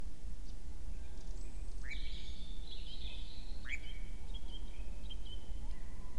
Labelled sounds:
European Nightjar (Caprimulgus europaeus)
- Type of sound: flight call
- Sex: male
- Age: adult
- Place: Bishops Wood, near Chipnall, Shropshire/Staffordshire, England, United Kingdom
- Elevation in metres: 140
- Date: 2020-06-03 22:00